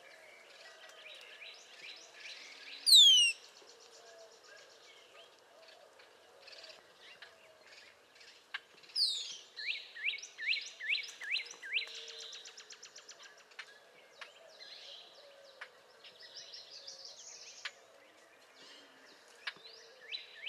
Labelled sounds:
Rose-throated Becard (Pachyramphus aglaiae)
- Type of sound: call